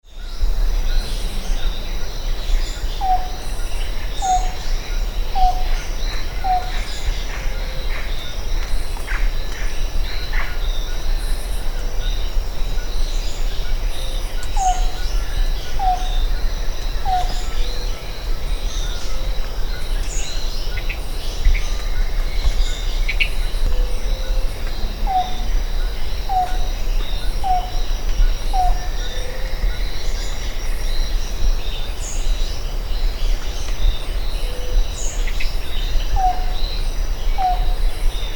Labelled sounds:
Amazonian Antpitta (Hylopezus berlepschi)
- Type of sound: song
- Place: Amazonia Lodge, Alto Madre de Dios, Peru
- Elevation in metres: 550
- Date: 2008-11-03 4:55